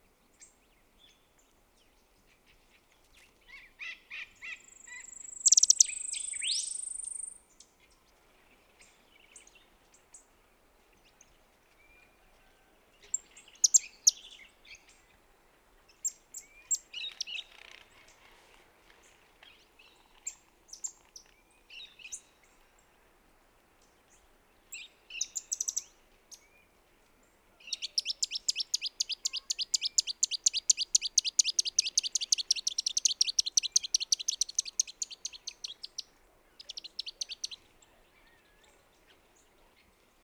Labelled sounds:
White-bellied Tyrannulet (Serpophaga munda)
- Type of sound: call